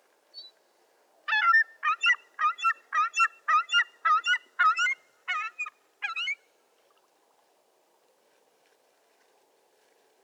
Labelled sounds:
Ring-billed Gull (Larus delawarensis)
- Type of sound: call
- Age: adult
- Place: Elephant Butte Lake, Sierra County, New Mexico, United States
- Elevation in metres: 1300
- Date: 2022-11-21 09:19
- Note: adult in flight; wintering bird